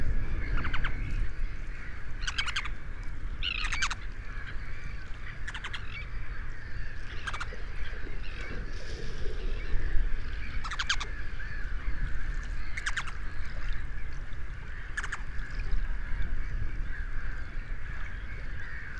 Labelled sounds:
Ruddy Turnstone (Arenaria interpres)
- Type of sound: call
- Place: Ireland (near Tacumshane), Wexford, County Wexford, Ireland
- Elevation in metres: 0
- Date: 2021-05-25 13:00